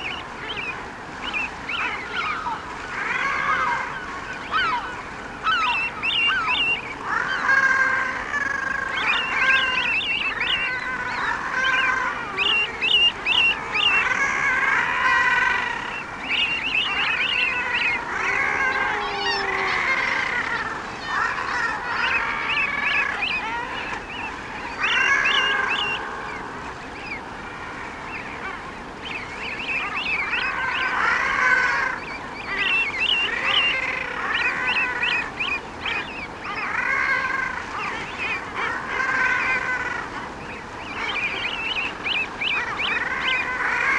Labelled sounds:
Common Murre (Uria aalge)